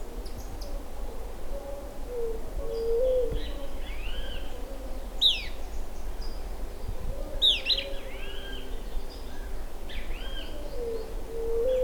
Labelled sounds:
Euler's Flycatcher (Lathrotriccus euleri)